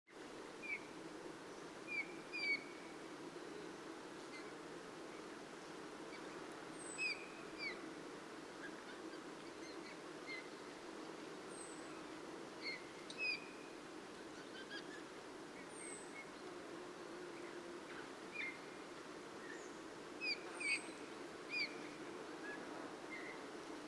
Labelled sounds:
Eurasian Bullfinch (Pyrrhula pyrrhula)
- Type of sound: call
- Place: Tivedens National Park, Västergötland, Sweden
- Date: 2010-08-03 10:26